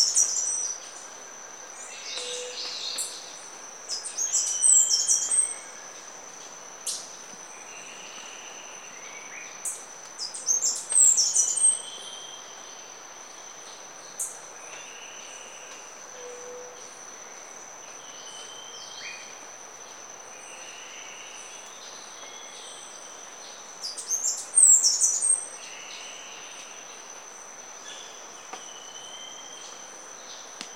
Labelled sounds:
Orange-billed Sparrow (Arremon aurantiirostris)